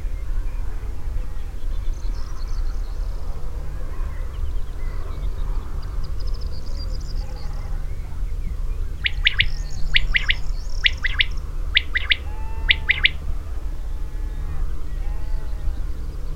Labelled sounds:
Common Quail (Coturnix coturnix)
- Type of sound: call